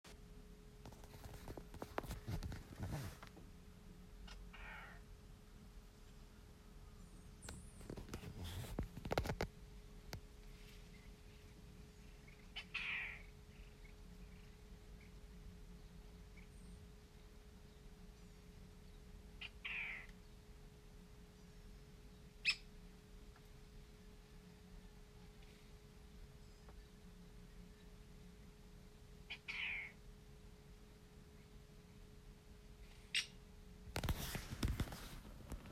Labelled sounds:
Squirrel Cuckoo (Piaya cayana)
- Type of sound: call
- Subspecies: mexicana
- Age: adult
- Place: Ajijic, Chapala, Jalisco, Mexico
- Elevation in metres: 1500
- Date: 2019-12-18 10:30
- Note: Pair flew across road and started calling in shrubbery, ~2 meters off the ground. Thorn-scrub habitat. Clear, calm, warm (21+° C). Note two call types in this recording-a two note call ("ka-keer") followed by a sharp single-note "chik."